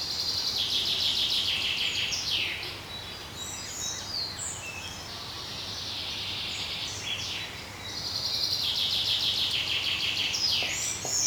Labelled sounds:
Collared Flycatcher (Ficedula albicollis)
- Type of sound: song